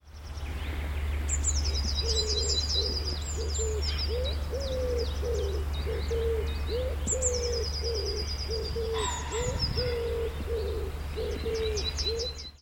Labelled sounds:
Common Wood Pigeon (Columba palumbus)
- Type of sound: song
- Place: Berlin, Berlin, Germany
- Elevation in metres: 70
- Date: 2008-04-30 00:00